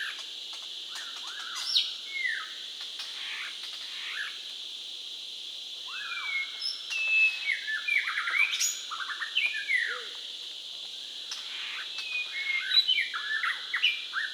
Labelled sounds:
White-vented Shama (Copsychus niger)
- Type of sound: call, song
- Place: Irawan Eco Park, Puerto Princesa, Palawan, MIMAROPA, Philippines
- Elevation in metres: 50
- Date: 2024-03-21 18:25